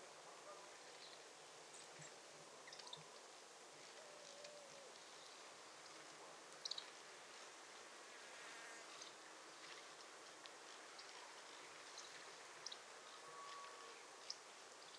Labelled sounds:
Pine Bunting (Emberiza leucocephalos)